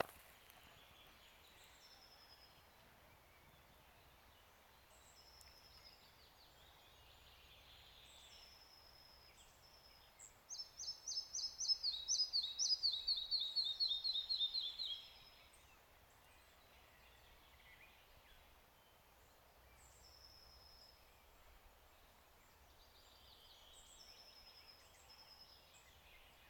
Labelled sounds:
Red-breasted Flycatcher (Ficedula parva)
- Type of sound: song
- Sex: male
- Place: Gävle, Sätra våtmark, Sweden
- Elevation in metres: 100
- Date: 2021-05-20 10:30